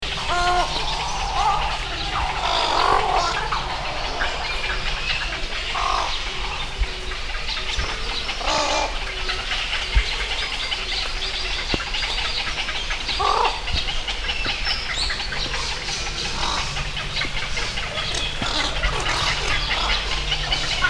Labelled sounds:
Chinese Pond Heron (Ardeola bacchus)
- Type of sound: call
- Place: Yang County, Shaanxi, China
- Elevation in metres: 530
- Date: 2012-06-25 08:50
- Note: Calls of an adult at a nest in a large mixed heron colony. Young birds are also begging in the background